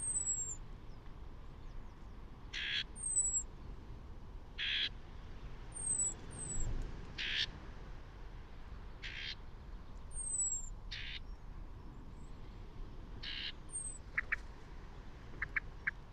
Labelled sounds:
Common Whitethroat (Curruca communis)